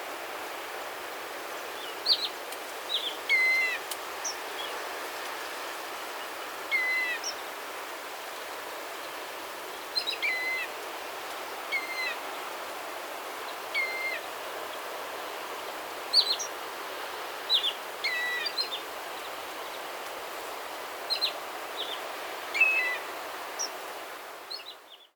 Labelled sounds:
Common Redshank (Tringa totanus)
- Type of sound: call